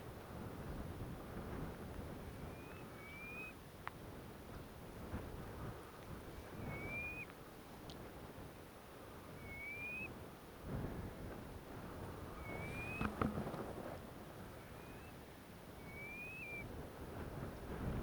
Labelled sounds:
Thick-billed Lark (Ramphocoris clotbey)
- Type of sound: call